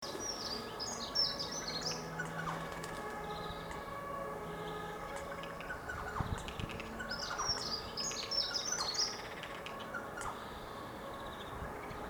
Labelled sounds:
Eurasian Jay (Garrulus glandarius)
- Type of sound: song
- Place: Haarzuilens, Polderweg (near Utrecht), Utrecht, Utrecht, Netherlands
- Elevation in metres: 0
- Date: 2013-04-13 09:40
- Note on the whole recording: geen aanpassingen aan de opname